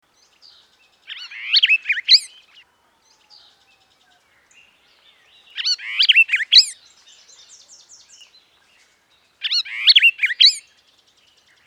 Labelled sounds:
Slaty Vireo (Vireo brevipennis)
- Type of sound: song
- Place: Monte Alban, Oaxaca, Mexico
- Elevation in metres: 1900
- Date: 2012-04-03 08:45
- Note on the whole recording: natural vocalization; song from a single bird moving low through dense thornscrub